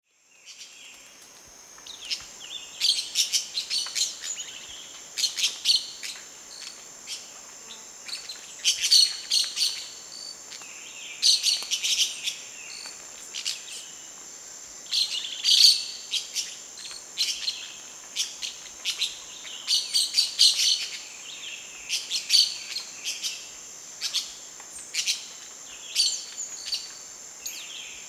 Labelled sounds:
Golden-winged Parakeet (Brotogeris chrysoptera)
- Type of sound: call
- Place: Régina, grande Montagne tortue Bélizon, French Guiana
- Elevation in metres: 300
- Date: 2010-09-23
- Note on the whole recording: 15 birds perched together